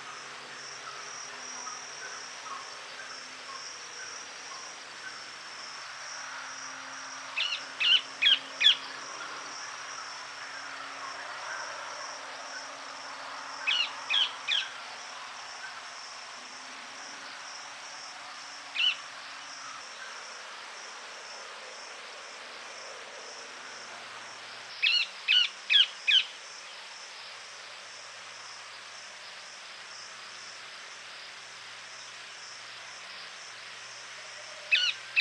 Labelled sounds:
Black-hooded Antwren (Formicivora erythronotos)